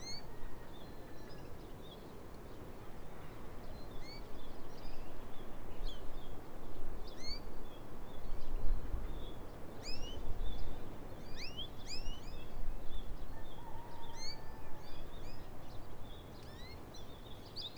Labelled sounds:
Atlantic Canary (Serinus canaria)